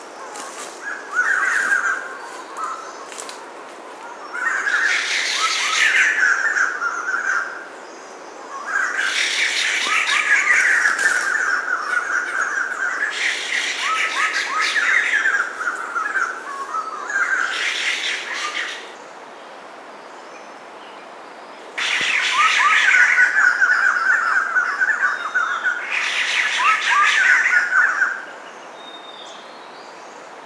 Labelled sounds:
White-crested Laughingthrush (Garrulax leucolophus)
- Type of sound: song
- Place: above Sessni Camp, India
- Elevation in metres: 1300
- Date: 2017-03-04 09:00
- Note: Several birds, a few km above Sessni camp at 1300-1400m